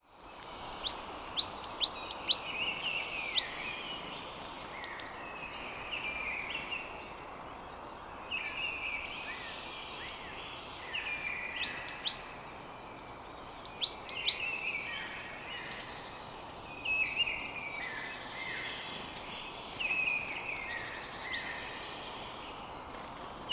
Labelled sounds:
Coal Tit (Periparus ater)
- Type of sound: call, song
- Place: Turbastall, Schlins, Walgau, Vorarlberg, Austria
- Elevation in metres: 550
- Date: 2024-03-10 09:00
- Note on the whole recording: interaction between three Coal Tits: 2 close together + 1 separately and singing powerfully wSNR 37db